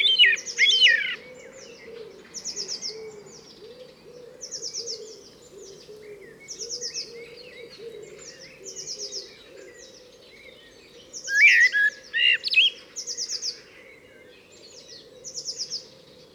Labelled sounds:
Common Blackbird (Turdus merula)
- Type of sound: song